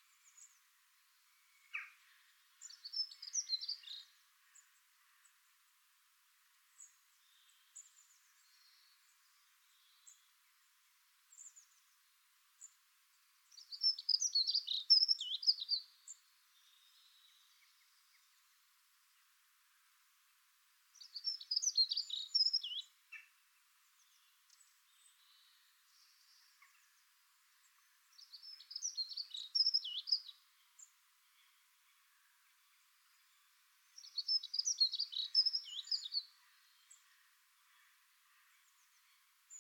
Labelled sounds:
Dunnock (Prunella modularis)
- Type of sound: song